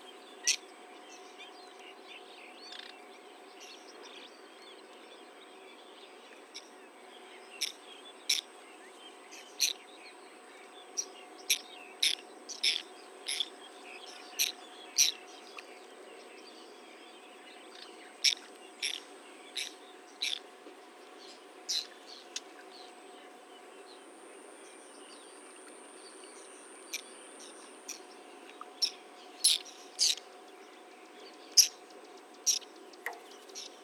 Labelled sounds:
Whiskered Tern (Chlidonias hybrida)
- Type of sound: flight call